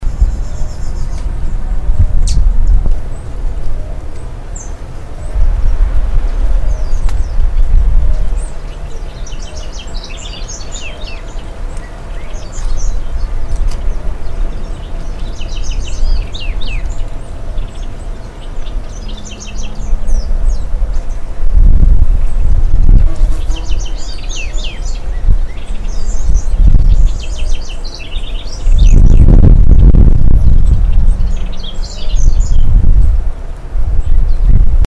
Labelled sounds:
House Wren (Troglodytes aedon)
- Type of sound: song
- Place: Colombia Cabo de la Vela (Guajira), Colombia
- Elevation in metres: 0
- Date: 2005-07-25